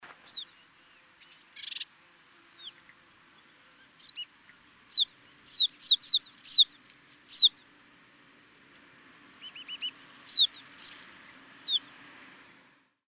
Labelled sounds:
Ground Tit (Pseudopodoces humilis)
- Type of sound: call
- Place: Qumalay area, Qinghai, China
- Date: 2019-07-15 17:00